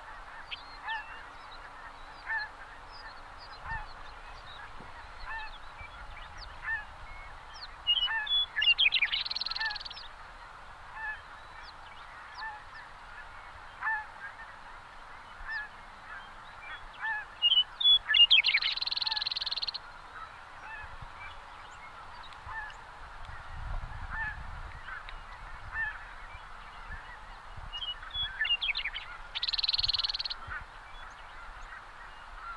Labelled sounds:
Western Meadowlark (Sturnella neglecta)
- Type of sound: song